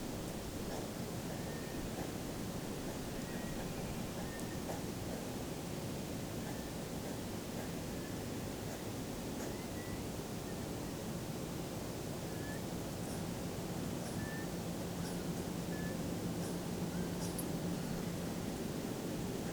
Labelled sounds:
Eurasian Curlew (Numenius arquata)
- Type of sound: nocturnal flight call